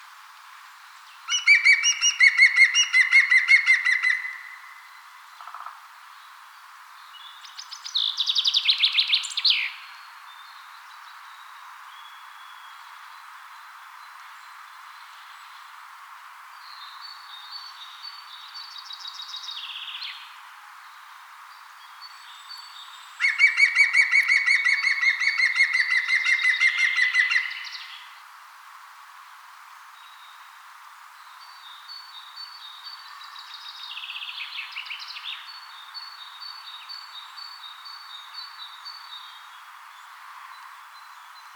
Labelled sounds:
European Green Woodpecker (Picus viridis)
- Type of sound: song
- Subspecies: viridis
- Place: Waldgelände Frohnau, Berlin, Germany
- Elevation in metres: 80
- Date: 2015-04-10 09:44
- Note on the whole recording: three series of rather excited call/song after playing back the bird's own song